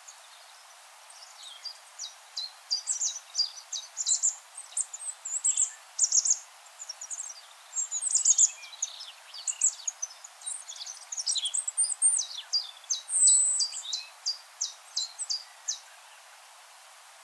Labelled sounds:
European Robin (Erithacus rubecula)